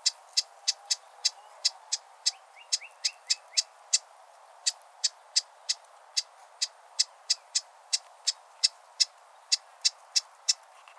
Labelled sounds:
Lanceolated Warbler (Locustella lanceolata)
- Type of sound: call